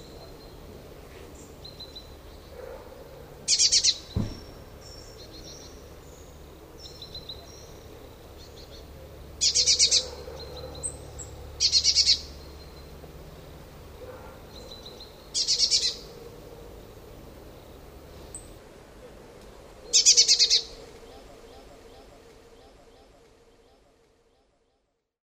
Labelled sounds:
Eurasian Blue Tit (Cyanistes caeruleus)
- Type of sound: call